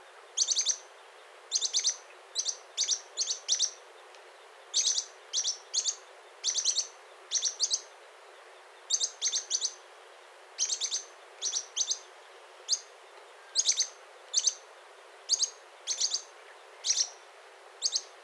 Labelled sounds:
Pallid Spinetail (Cranioleuca pallida)
- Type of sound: call